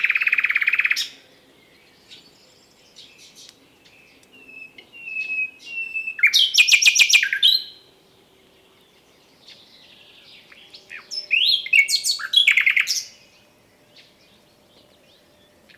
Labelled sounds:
Common Nightingale (Luscinia megarhynchos)
- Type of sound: song